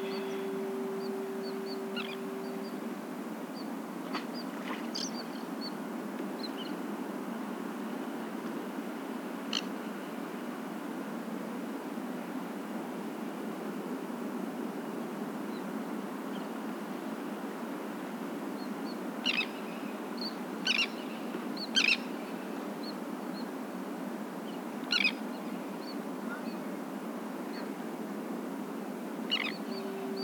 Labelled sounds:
Elegant Tern (Thalasseus elegans)
- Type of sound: call